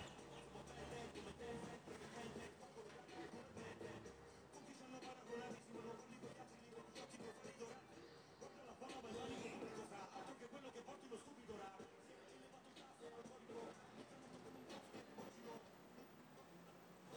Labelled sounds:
Common Myna (Acridotheres tristis)
- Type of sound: song
- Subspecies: tristis
- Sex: male
- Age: adult
- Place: Collins St at Botany Rd (near Beaconsfield), Council of the City of Sydney, New South Wales, Australia
- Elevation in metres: 10
- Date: 2020-01-09 12:30
- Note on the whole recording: Louder near the end